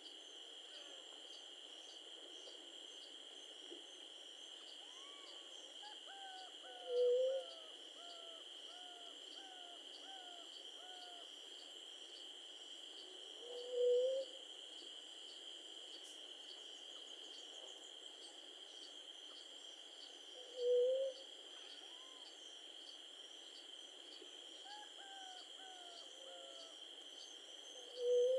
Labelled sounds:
White-tipped Dove (Leptotila verreauxi)
- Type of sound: song